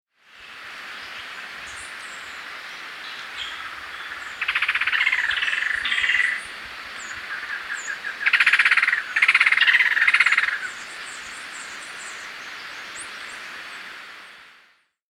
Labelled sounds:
Slaty Spinetail (Synallaxis brachyura)
- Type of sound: song
- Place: PN Tatamá, Montezuma trail near Pueblo Rico, Risaralda, Colombia
- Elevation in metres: 1600
- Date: 2010-01-02 06:20